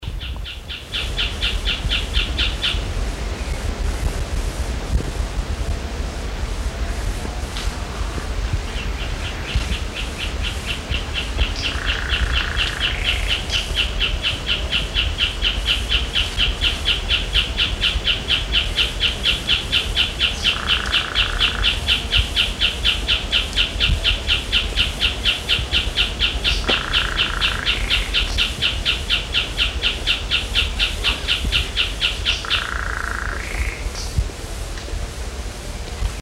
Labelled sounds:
Magdalena Tapaculo (Scytalopus rodriguezi)
- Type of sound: song
- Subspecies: rodriguezi
- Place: Huila: Cordillera de las Minas, Colombia
- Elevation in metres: 2000
- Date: 2003-02-26